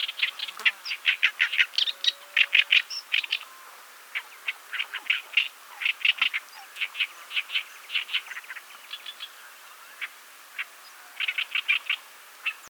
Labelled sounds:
Paddyfield Warbler (Acrocephalus agricola)
- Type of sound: song